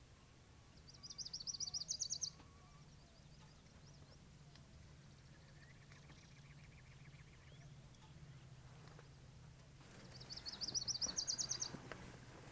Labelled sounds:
Lucy's Warbler (Leiothlypis luciae)
- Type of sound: song
- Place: Madera Wash area, Pima County, Arizona, United States
- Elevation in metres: 1100
- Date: 2016-04-27 06:15